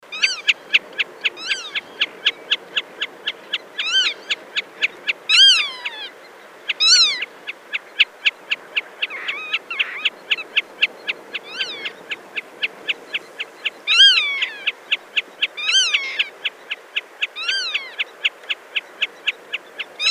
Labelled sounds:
Black-tailed Godwit (Limosa limosa)
- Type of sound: call
- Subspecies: islandica
- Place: Mývatn, Iceland
- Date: 2010-06-03 21:00
- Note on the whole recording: alarm call at breeding site